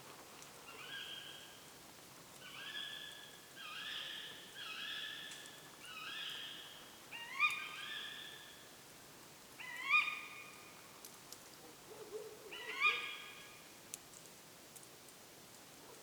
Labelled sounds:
Tawny Owl (Strix aluco)
- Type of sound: call